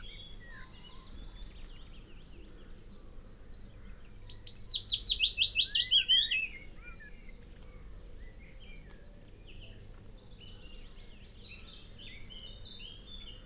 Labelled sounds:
Willow Warbler (Phylloscopus trochilus)
- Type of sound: song